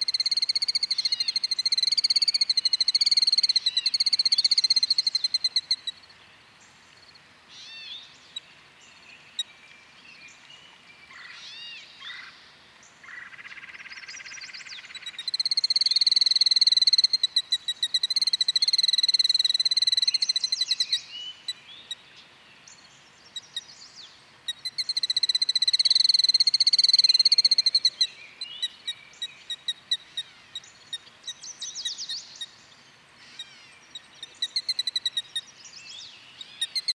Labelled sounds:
Killdeer (Charadrius vociferus)